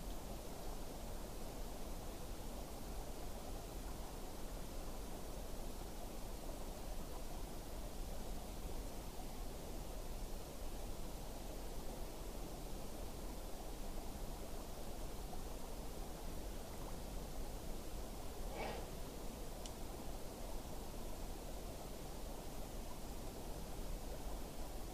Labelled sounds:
Eurasian Eagle-Owl (Bubo bubo)